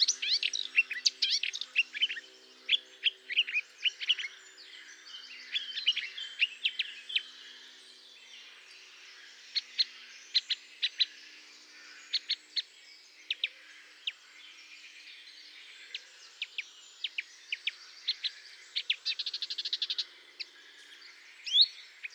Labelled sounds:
Marsh Warbler (Acrocephalus palustris)